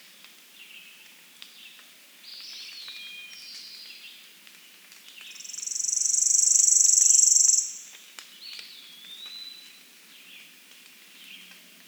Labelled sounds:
Worm-eating Warbler (Helmitheros vermivorum)
- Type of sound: song